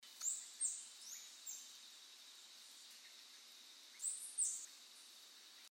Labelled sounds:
Russet Antshrike (Thamnistes anabatinus)
- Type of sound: song
- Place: Vía Antigua a Neiva, Mirador de los tucanes, Colombia
- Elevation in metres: 1300
- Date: 2017-10-21 07:00
- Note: En canopy grupos de 3 o 4 individuos. Parte baja gris/beige con dorso rufo, posible ceja clara. No se observó bien por contraluz. Confirmado por Dan Lane en el foro, similar a XC 251606. Escuchado una semana atrás en el otro lado de esta misma cordillera oriental en el PNN Cueva de los Guácharos. Ya había sido fotografiado en una bandada mixta hace aproximadamente un mes en esta localidad del mirador de los Tucanes en el Caquetá